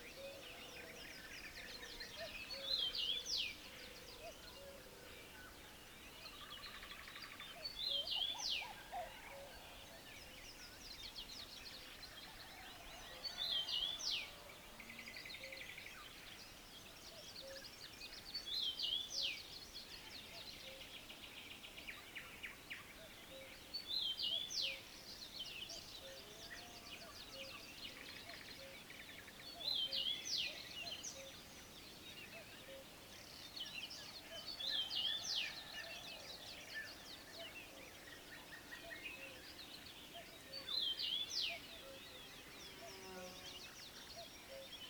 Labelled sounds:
Common Rosefinch (Carpodacus erythrinus)